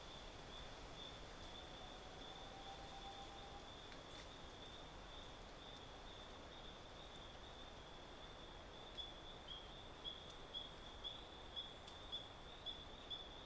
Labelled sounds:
Moustached Antpitta (Grallaria alleni)
- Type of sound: song